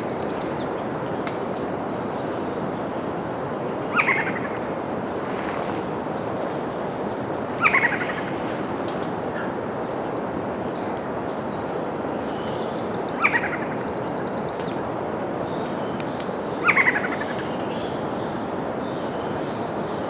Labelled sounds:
Golden-headed Quetzal (Pharomachrus auriceps)
- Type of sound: call